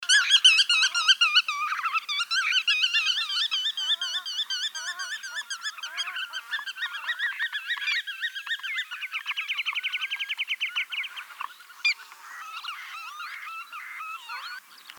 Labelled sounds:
Black-tailed Godwit (Limosa limosa)
- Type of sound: flight call
- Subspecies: melanuroides
- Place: Elsen Tasarkhai wetland, Tariat, Arkhangai, Mongolia
- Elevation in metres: 2100
- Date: 2018-06-17 15:25